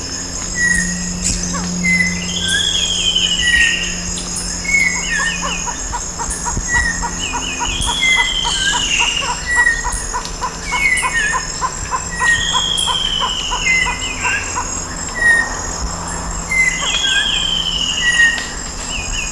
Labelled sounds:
Yellow-backed Oriole (Icterus chrysater)
- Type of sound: song
- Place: Canopy Tower, Panama
- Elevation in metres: 240
- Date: 2000-12-26
- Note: Possibly Orange-billed Sparrow in background, with others